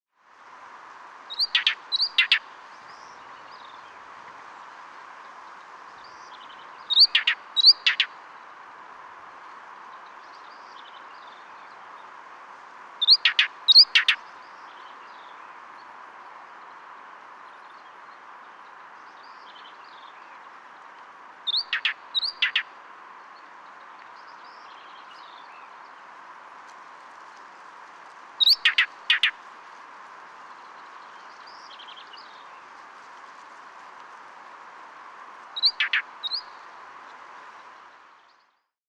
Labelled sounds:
Chilean Mockingbird (Mimus thenca)
- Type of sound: call
- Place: El Yeso road (lower part), Región Metropolitana, Chile
- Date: 2018-11-29 11:30